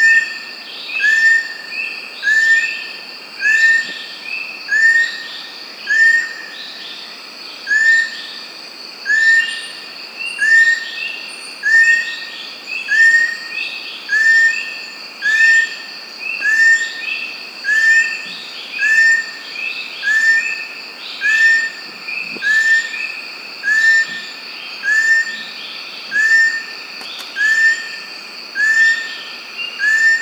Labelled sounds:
Rufous-collared Kingfisher (Actenoides concretus)
- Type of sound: song